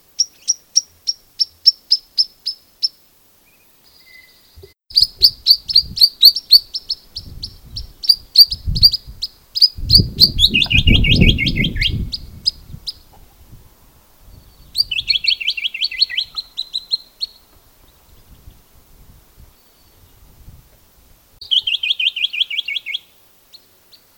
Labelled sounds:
Western Rock Nuthatch (Sitta neumayer)